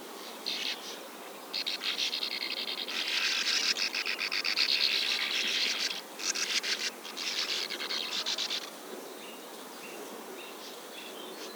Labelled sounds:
Sand Martin (Riparia riparia)
- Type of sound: call